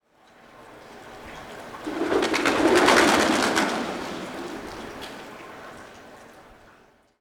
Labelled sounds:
Rock Dove (Columba livia)
- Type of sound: wingbeats
- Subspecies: domestica
- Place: Rastila, Helsinki, Uusimaa, Finland
- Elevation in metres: 10
- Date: 2021-02-21 08:00
- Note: Wingbeats of a flock of three doves flying away from metro station